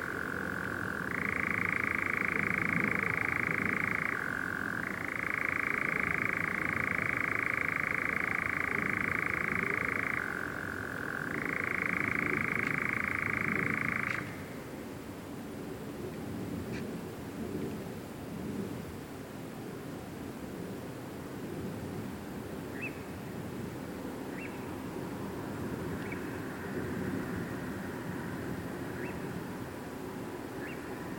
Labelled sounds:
European Nightjar (Caprimulgus europaeus)